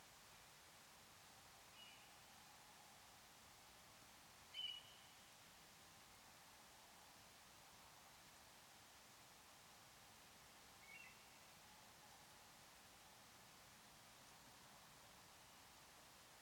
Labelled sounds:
European Golden Plover (Pluvialis apricaria)
- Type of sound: nocturnal flight call
- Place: Raizeux, Yvelines, Île-de-France, France
- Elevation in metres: 130
- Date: 2022-01-21 02:30